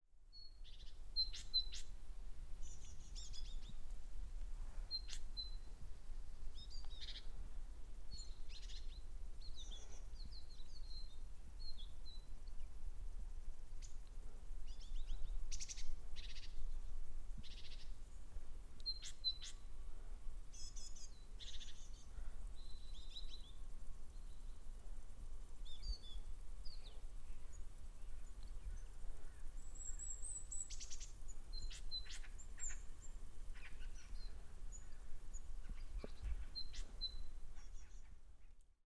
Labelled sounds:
Great Tit (Parus major)
- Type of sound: call
- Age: adult, juvenile
- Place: Shchuchinskiy, Burabay District, Akmola Province, Kazakhstan
- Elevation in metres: 400
- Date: 2022-07-10 08:30
- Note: Family group in lakeside sea buckthorn scrub; adults feeding juveniles; also Eurasian Magpie